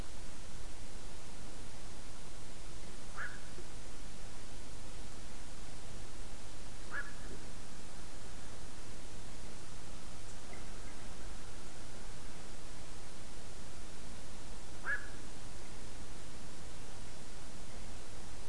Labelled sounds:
Black-crowned Night Heron (Nycticorax nycticorax)
- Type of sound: nocturnal flight call
- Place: Bolquère, Pyrénées-Orientales, Occitanie, France
- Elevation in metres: 1700
- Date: 2021-09-18 04:00